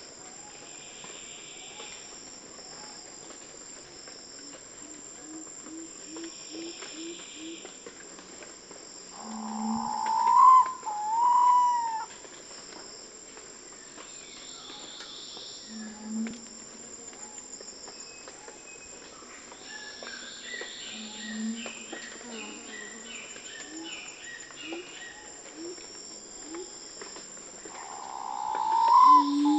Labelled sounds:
North Moluccan Pitta (Erythropitta rufiventris)
- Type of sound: song